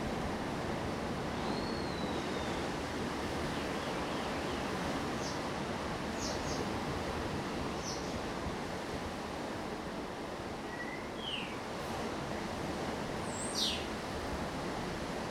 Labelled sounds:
Spotless Starling (Sturnus unicolor)